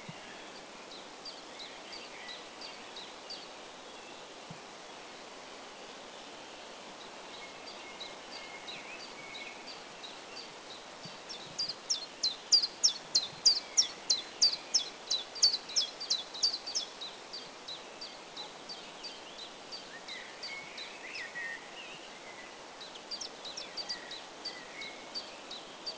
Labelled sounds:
Common Chiffchaff (Phylloscopus collybita)